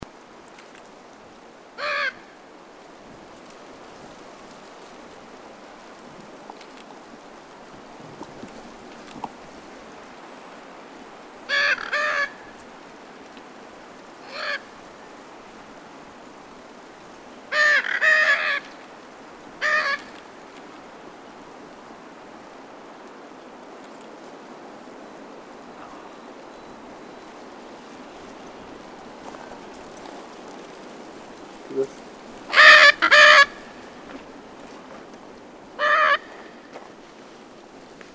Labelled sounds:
Lear's Macaw (Anodorhynchus leari)
- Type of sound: call, calls, perched and taking flight
- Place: Fazenda Toureiro, Jeremoabo, Bahia, Brazil
- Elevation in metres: 320
- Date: 2001-11-18 07:47